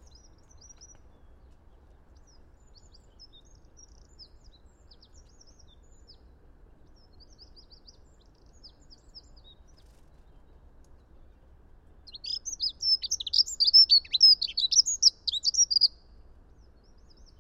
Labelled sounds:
Dunnock (Prunella modularis)
- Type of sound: song